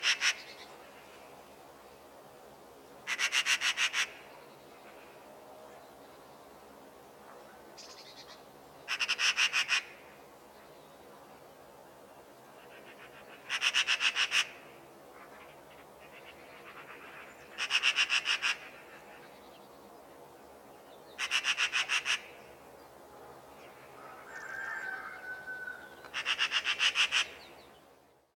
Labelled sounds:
Eurasian Magpie (Pica pica)
- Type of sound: call
- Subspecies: bactriana
- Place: Zeravshon Nature Reserve, Jomboy District, Samarkand Province, Uzbekistan
- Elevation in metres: 750
- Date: 2024-02-15 09:00